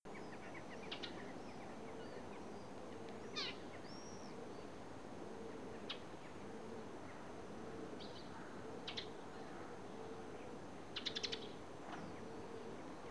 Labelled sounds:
Eurasian Tree Sparrow (Passer montanus)
- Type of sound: alarm call, song
- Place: Arles, Bouches-du-Rhône, Provence-Alpes-Côte d'Azur, France
- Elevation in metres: 10
- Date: 2020-04-26 06:20